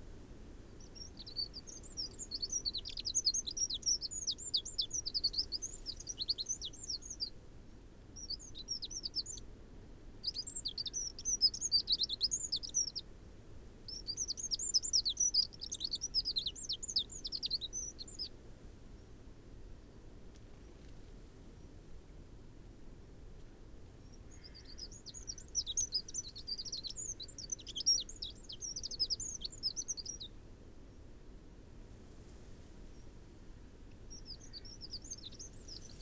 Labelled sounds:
Eurasian Wren (Troglodytes troglodytes)